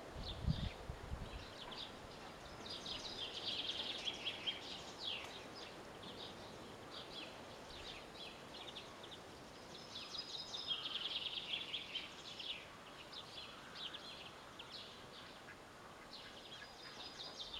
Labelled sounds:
Common Chaffinch (Fringilla coelebs)